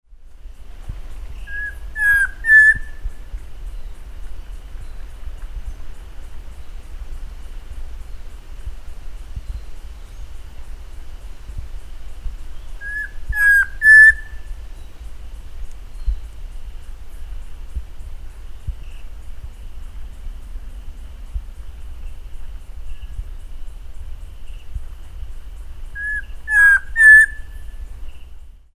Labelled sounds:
Rusty-tinged Antpitta (Grallaria przewalskii)
- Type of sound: song
- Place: Abra Patricia, Amazonas, Peru
- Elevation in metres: 2500
- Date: 2008-12-20 11:50